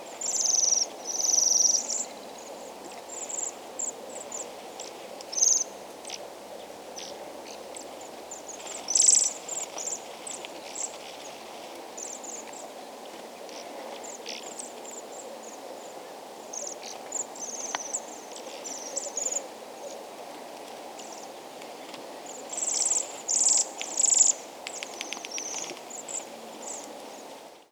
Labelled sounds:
Bohemian Waxwing (Bombycilla garrulus)
- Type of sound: call